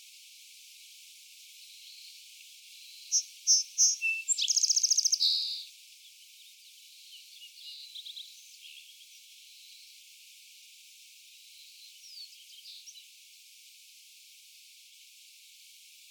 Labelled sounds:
Song Sparrow (Melospiza melodia)
- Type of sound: song